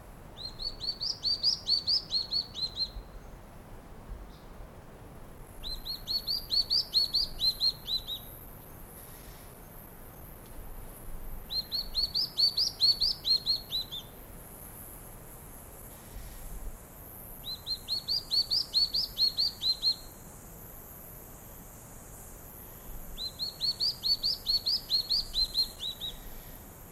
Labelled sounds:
Spot-backed Antbird (Hylophylax naevius)